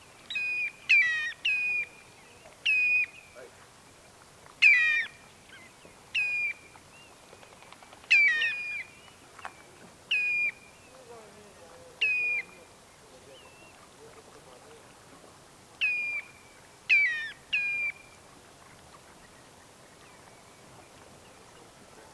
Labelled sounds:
Common Redshank (Tringa totanus)
- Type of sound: call